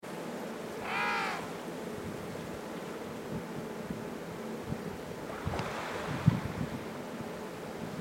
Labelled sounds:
Emperor Penguin (Aptenodytes forsteri)
- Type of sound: call
- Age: adult
- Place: Zhongshan station, Antarctica
- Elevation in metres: 0
- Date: 2018-12-01 15:30